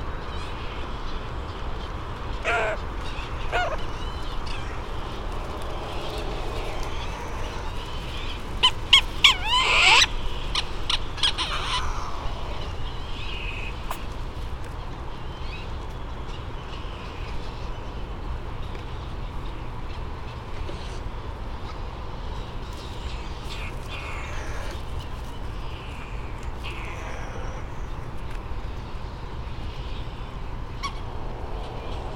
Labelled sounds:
Bonin Petrel (Pterodroma hypoleuca)